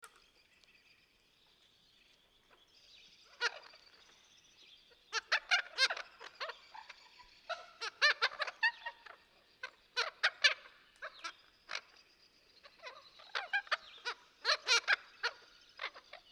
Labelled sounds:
Maroon-fronted Parrot (Rhynchopsitta terrisi)
- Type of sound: call
- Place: El Hondable nesting cliffs, Nuevo León, Mexico
- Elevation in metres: 2400
- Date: 2016-06-08 11:00
- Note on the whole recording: Calls from a pair of copulating birds perched high in a tall pine tree, and then louder calls as another pair of birds flew in